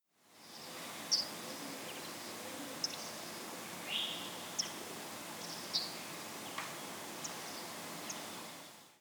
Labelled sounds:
Yellowhammer (Emberiza citrinella)
- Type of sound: flight call
- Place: Cordes-sur-Ciel, Tarn, Occitanie, France
- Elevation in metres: 280
- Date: 2020-03-28 07:40
- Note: Active migration. High-pass filtered (1500Hz, 6dB)